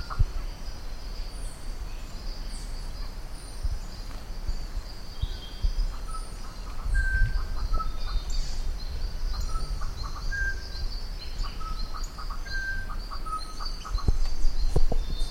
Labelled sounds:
Song Wren (Cyphorhinus phaeocephalus)
- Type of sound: song